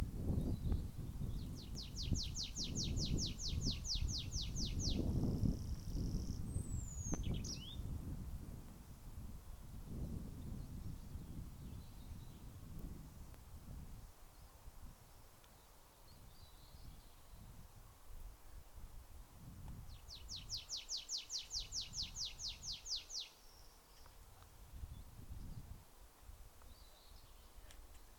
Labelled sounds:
Tree Pipit (Anthus trivialis)
- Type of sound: song
- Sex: male
- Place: Thursley Common NNR, United Kingdom
- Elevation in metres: 60
- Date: 2020-05-21 12:28
- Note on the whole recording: Recorded using Tascam DR-05x at Thursley NNR. Singing, displaying male on heathland